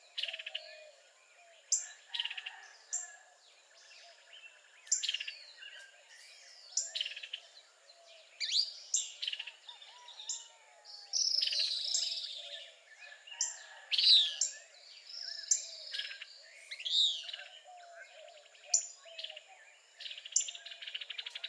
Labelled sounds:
Summer Tanager (Piranga rubra)
- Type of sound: call